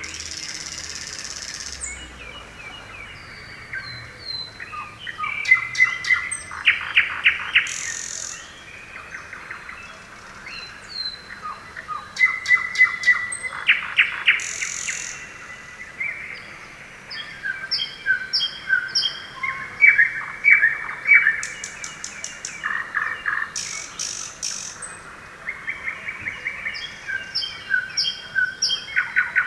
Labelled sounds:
Thrush Nightingale (Luscinia luscinia)
- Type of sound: song